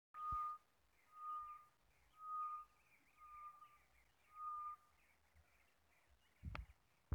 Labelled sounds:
Grey-headed Bushshrike (Malaconotus blanchoti)
- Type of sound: song
- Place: kwakilusu, oloitoktok, Kenya
- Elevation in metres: 1400
- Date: 2017-12-11 07:00
- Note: the same individual in XC392846